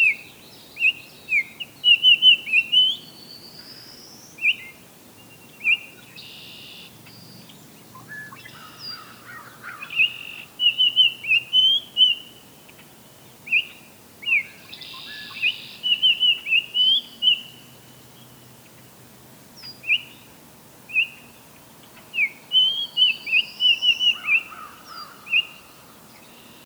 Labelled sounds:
Baltimore Oriole (Icterus galbula)
- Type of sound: song